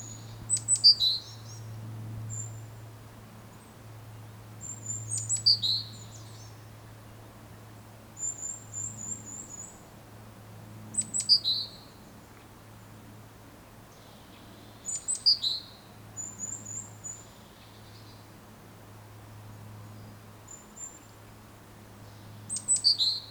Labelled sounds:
Great Tit (Parus major)
- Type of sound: call